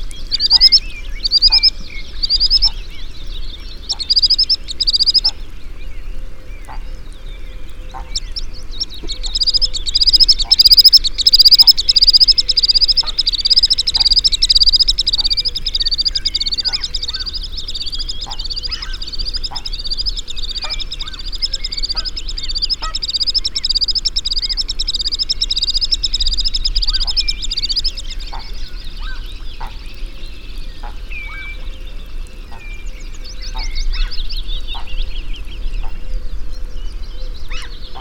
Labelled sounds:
Common Sandpiper (Actitis hypoleucos)